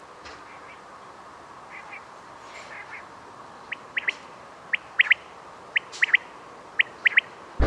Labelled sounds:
Common Quail (Coturnix coturnix)
- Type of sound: flight call
- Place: Maarn, Utrechtse Heuvelrug, Utrecht, Netherlands
- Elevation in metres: 10
- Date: 2018-06-06 03:00
- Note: recorder runs all night to record calls of passing migrants